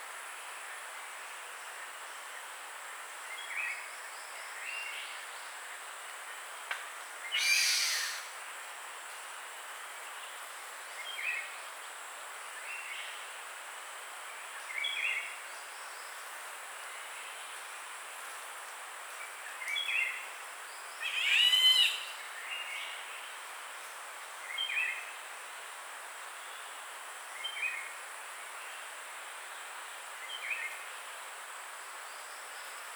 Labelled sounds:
Maroon Oriole (Oriolus traillii)
- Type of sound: call